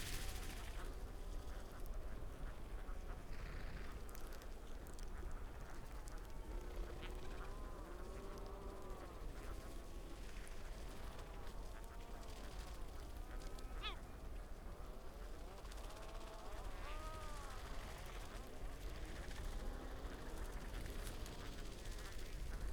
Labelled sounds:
Atlantic Puffin (Fratercula arctica)
- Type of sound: call